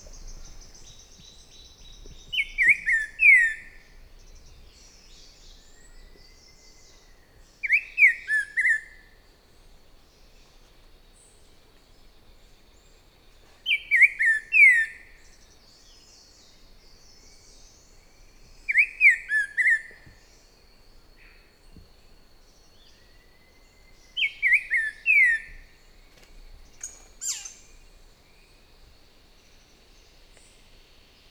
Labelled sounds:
Black-throated Grosbeak (Saltator fuliginosus)
- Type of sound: song
- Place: Iguaí, Bahia, Brazil
- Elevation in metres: 950
- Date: 2023-10-19 05:58